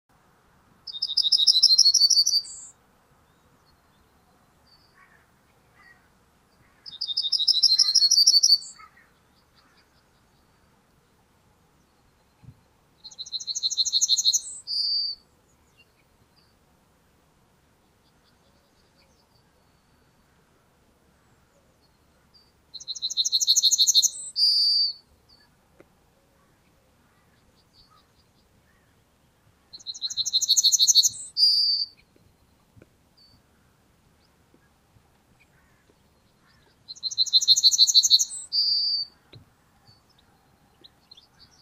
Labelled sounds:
Yellowhammer (Emberiza citrinella)
- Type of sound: song
- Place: Oder-Spree (near Storkow (Mark)), Brandenburg, Germany
- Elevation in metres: 40
- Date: 2019-02-24 07:03